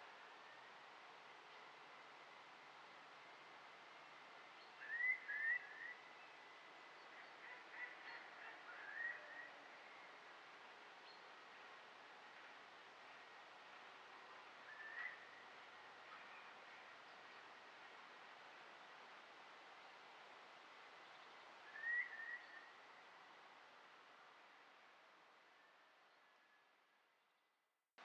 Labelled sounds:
Eurasian Curlew (Numenius arquata)
- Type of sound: flight call